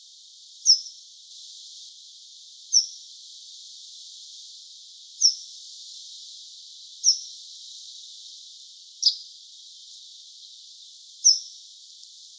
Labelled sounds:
White Wagtail (Motacilla alba)
- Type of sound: call
- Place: Tardets-Sorholus, Pyrénées-Atlantiques, Aquitaine, France
- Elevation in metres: 220
- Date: 2013-07-24 11:00
- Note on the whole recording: In a tree of a garden, near the river, inside the village of Tardets *Id certainty : 60%